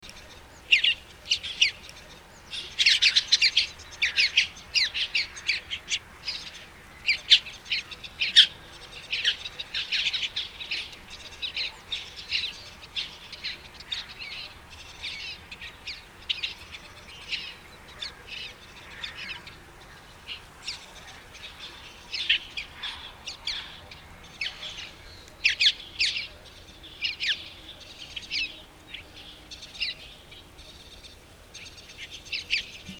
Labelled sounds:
Tricolored Blackbird (Agelaius tricolor)
- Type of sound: call
- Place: Algoma Road, Klamath Falls, Klamath Co., Oregon, United States
- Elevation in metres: 1300
- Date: 2013-07-18 10:00
- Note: natural vocalizations; calls from a flock of about 20 birds flying around an agricultural field